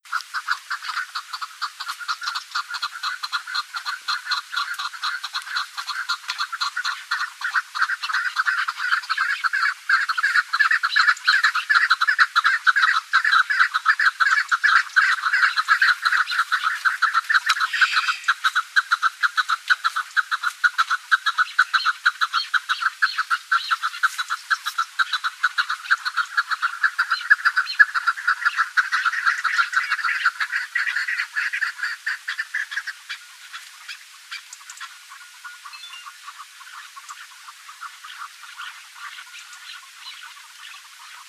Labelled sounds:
Chukar Partridge (Alectoris chukar)
- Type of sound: song
- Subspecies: cypriotes
- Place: Kalimnos, Southern Aegean, Egeo, Greece
- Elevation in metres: 20
- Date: 2017-02-22 09:00